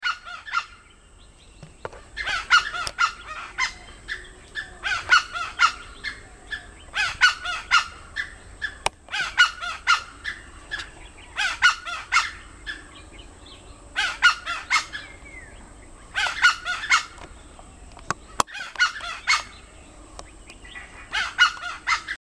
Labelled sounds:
Grey Junglefowl (Gallus sonneratii)
- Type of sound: Call
- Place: Manipal, India
- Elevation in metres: 117
- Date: 2010-02-28 09:30